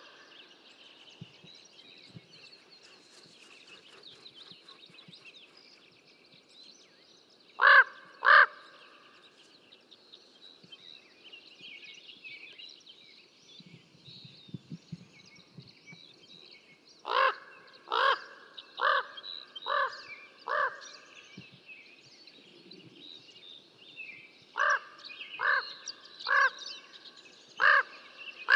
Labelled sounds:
Northern Raven (Corvus corax)
- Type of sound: call